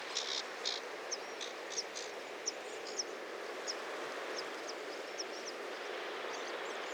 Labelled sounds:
European Rock Pipit (Anthus petrosus)
- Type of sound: "tew", flight call, odd call
- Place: Île-de-Sein, Finistère, Bretagne, France
- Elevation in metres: 0
- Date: 2020-09-06 08:00